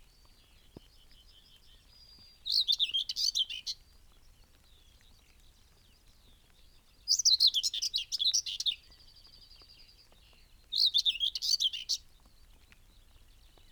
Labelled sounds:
Common Whitethroat (Curruca communis)
- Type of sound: song